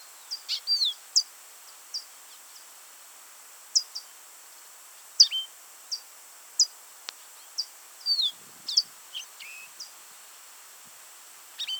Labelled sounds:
Yellow-rumped Siskin (Spinus uropygialis)